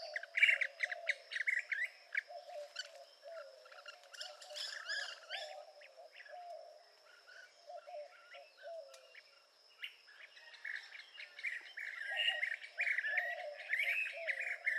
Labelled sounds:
Brown-crested Flycatcher (Myiarchus tyrannulus)